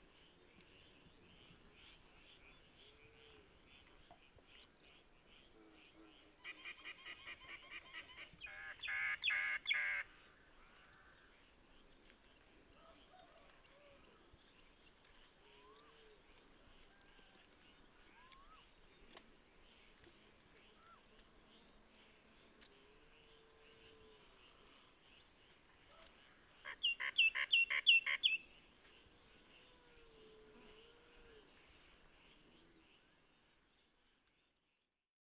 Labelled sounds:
Common Myna (Acridotheres tristis)
- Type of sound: call